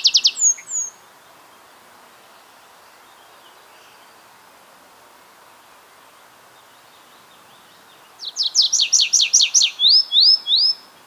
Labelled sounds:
Tree Pipit (Anthus trivialis)
- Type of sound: song